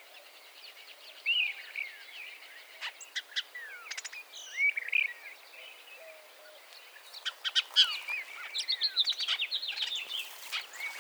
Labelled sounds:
Bullock's Oriole (Icterus bullockii)